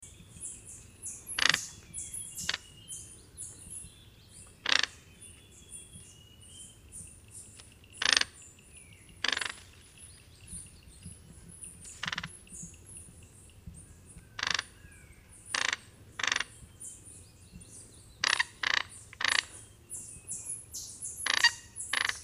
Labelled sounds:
Plate-billed Mountain Toucan (Andigena laminirostris)
- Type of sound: call, tongue-rattle and calls
- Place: Bellavista, Pichincha, Ecuador
- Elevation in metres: 2200
- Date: 2010-07-27 10:00